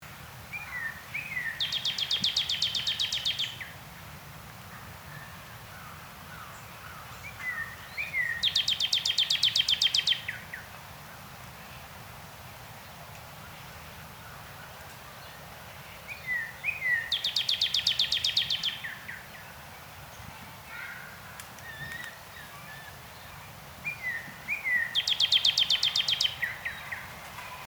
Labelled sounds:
Northern Cardinal (Cardinalis cardinalis)
- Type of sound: song
- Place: Big Grove (near Solon), Johnson County, Iowa, United States
- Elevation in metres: 240
- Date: 2020-02-29 12:30